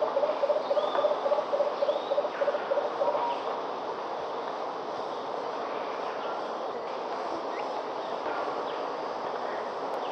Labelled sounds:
Lemon-throated Barbet (Eubucco richardsoni)
- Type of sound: song